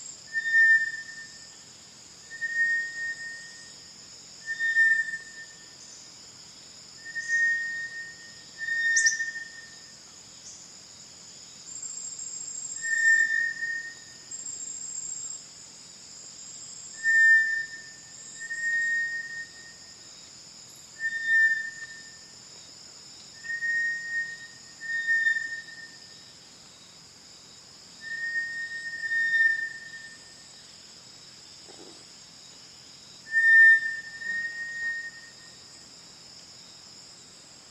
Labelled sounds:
Cinereous Tinamou (Crypturellus cinereus)